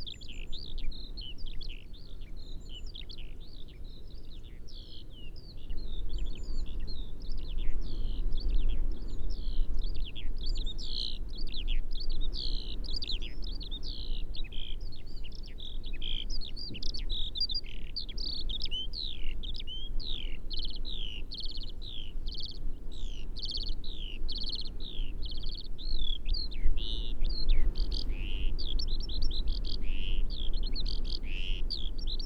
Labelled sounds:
Eurasian Skylark (Alauda arvensis)
- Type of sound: song